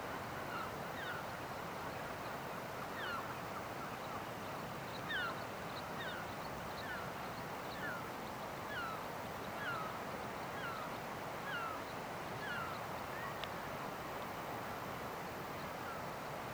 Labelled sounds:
European Herring Gull (Larus argentatus)
- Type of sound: flight call, nocturnal flight call
- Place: Ouessant, Finistère, Bretagne, France
- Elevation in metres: 30
- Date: 2020-08-16 01:00